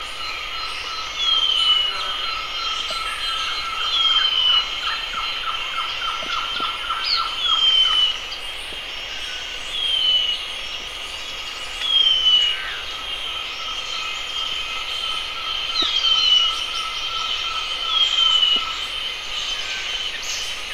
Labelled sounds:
Tawny-crowned Greenlet (Tunchiornis ochraceiceps)
- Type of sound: song
- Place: Lower Rio Caura area, Bolivar, Venezuela
- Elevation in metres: 50
- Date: 1997-03-25 10:00
- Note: ID certainty 90%. (Archiv. tape 57 side B track 31 seq. B)